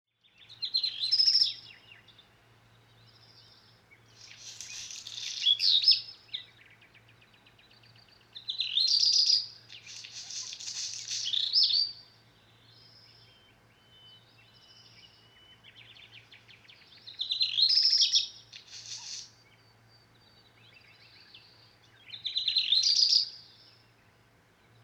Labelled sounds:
Black Redstart (Phoenicurus ochruros)
- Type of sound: song
- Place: Cordes-sur-Ciel, Tarn, Occitanie, France
- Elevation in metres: 280
- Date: 2022-05-26 05:15